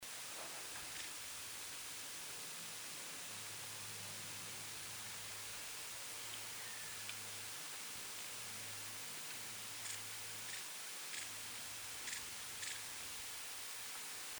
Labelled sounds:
Black-thighed Puffleg (Eriocnemis derbyi)
- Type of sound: call
- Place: Juntas, Municipio de Ibague, Tolima, Colombia
- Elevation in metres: 2300
- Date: 2000-07-28 09:33
- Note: My original note said E. mosquera but the plumage description in my note book is not enough (I saw very fast de bird, only the belly and undertail without mention of white pufflegs)... after listen the Cornell specimens LNS138996 & LNS138999 and after compare my recordings of E. derby in Xeno Canto I prefere include this recordings in E. derby species